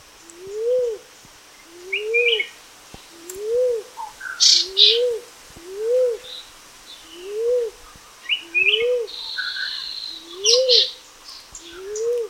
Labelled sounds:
Barred Cuckoo-Dove (Macropygia unchall)
- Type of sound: song
- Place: Hin Tung, Mueang Nakhon Nayok District, Nakhon Nayok, Thailand
- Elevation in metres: 1100
- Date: 2022-07-06 08:00